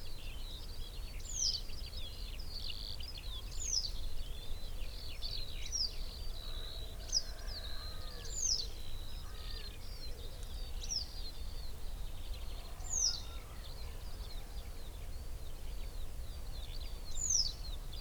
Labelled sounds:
Western Yellow Wagtail (Motacilla flava)